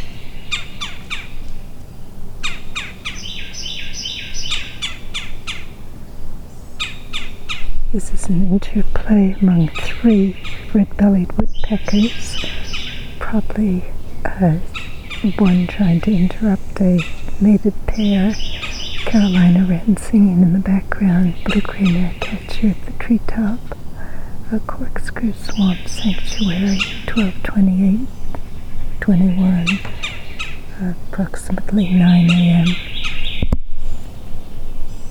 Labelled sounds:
Red-bellied Woodpecker (Melanerpes carolinus)
- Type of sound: call